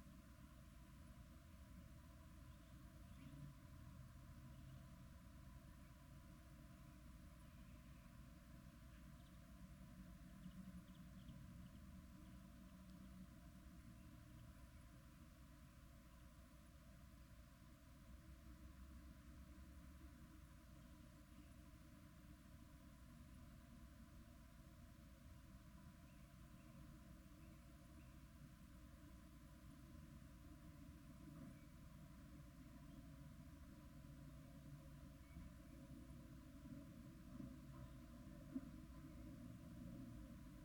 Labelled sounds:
Song Thrush (Turdus philomelos)